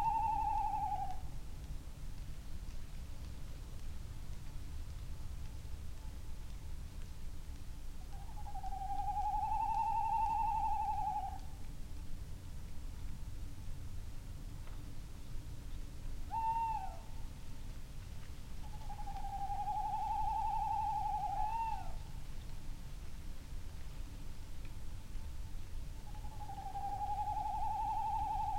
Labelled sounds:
Tawny Owl (Strix aluco)
- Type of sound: call